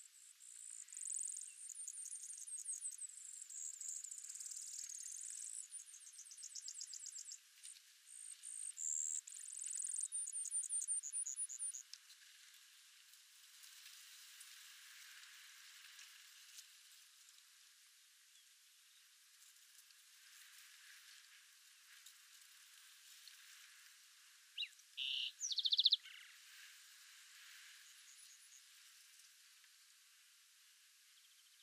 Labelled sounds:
Brewer's Sparrow (Spizella breweri)
- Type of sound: song